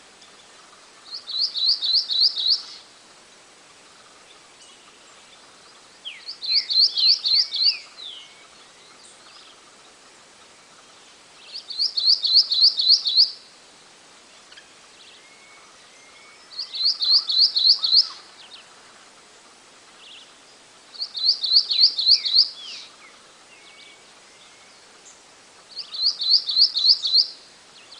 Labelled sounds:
Rufous-crowned Greenlet (Hylophilus poicilotis)
- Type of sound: song
- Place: Vidal Ramos, Santa Catarina, Brazil
- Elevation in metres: 400
- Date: 2011-10-23 07:18